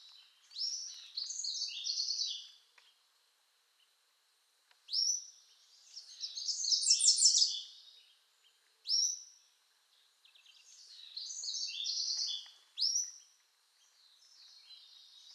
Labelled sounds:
Cordilleran Flycatcher (Empidonax occidentalis)
- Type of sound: call